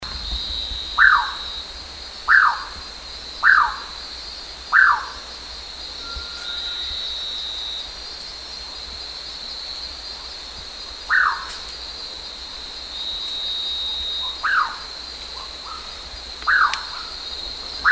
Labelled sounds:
Yucatan Poorwill (Nyctiphrynus yucatanicus)
- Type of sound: song
- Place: Tikal National Park, old airstrip, Peten, Guatemala
- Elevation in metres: 240
- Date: 2013-03-11 05:00
- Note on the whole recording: A close bird in primary forest along the old airstrip